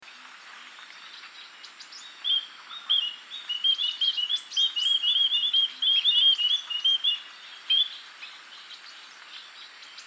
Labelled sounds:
White-headed Munia (Lonchura maja)
- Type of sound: call
- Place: North Siberut, Kepulauan Mentawai, West Sumatra, Indonesia
- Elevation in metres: 50
- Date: 2019-08-25 08:43